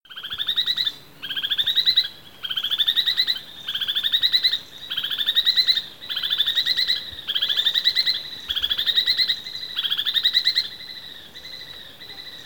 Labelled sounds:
Perija Tapaculo (Scytalopus perijanus)
- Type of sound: song
- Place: Cesar, Manaure, Serranía del Perijá, arriba de El Cinco, Colombia
- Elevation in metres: 2800
- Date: 2017-12-06 09:40